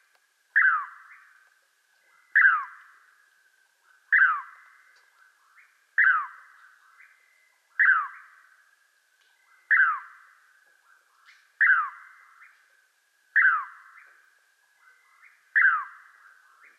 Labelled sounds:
Eared Poorwill (Nyctiphrynus mcleodii)
- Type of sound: song